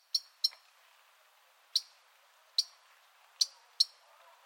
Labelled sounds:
Anjouan Brush Warbler (Nesillas longicaudata)
- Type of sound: call
- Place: Pomoni, Anjouan, Comoros
- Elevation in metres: 460
- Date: 2017-10-15 14:00